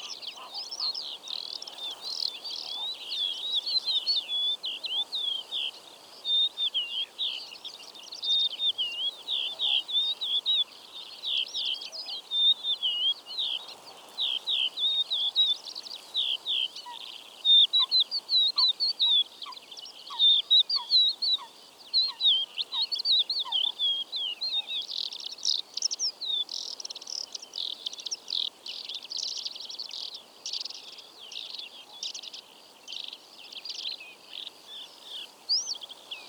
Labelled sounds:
Mediterranean Short-toed Lark (Alaudala rufescens)